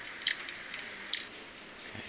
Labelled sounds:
Speckled Hummingbird (Adelomyia melanogenys)
- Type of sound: call
- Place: Napo: 'Cabañas San Isidro', 1-2 km SW Cosanga, Ecuador
- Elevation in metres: 2100
- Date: 2024-03-10 12:15